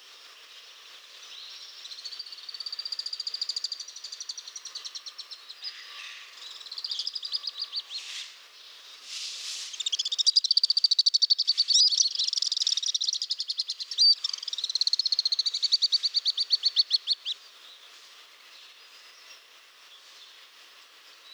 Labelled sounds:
Alpine Swift (Tachymarptis melba)
- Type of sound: flight call
- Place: Plaça Vila VNG - Catalunya, Spain
- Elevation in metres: 20
- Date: 2024-04-11 20:10